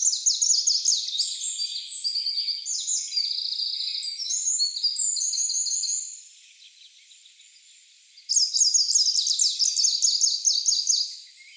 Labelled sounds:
Greenish Warbler (Phylloscopus trochiloides)
- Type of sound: song